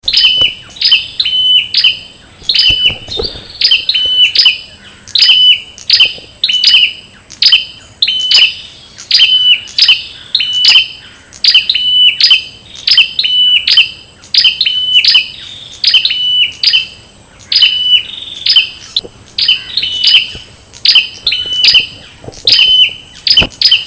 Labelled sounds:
Ashy Tailorbird (Orthotomus ruficeps)
- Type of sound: call, think it is a call
- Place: Singapore
- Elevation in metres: 10
- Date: 2018-08-31 09:00
- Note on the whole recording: Recorded with ZOOM H5 Handy recorder - High pass filter applied in Audacity There were many many Ashy Tailorbirds in the mangrove. I got 2 pictures of the bird, one was erased immediately. It was dark and not easy to take picture while recording